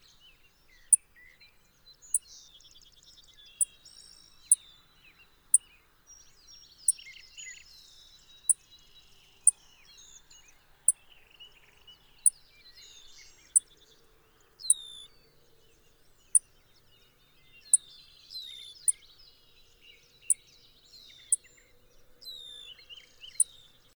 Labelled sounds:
Henslow's Sparrow (Centronyx henslowii)
- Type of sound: alarm call